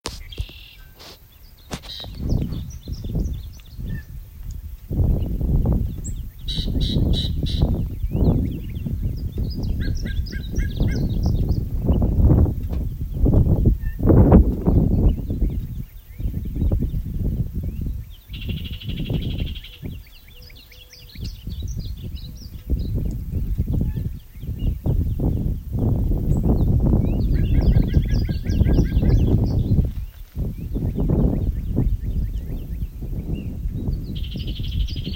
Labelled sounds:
Yellow-breasted Chat (Icteria virens)
- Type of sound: song
- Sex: male
- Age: adult
- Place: Blair, Taylor County, Texas, United States
- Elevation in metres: 600
- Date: 2021-06-27 11:00
- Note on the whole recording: Amplified. Changed from Mp4 to mp3 Near Nubia Creek. Tall trees and mesquite trees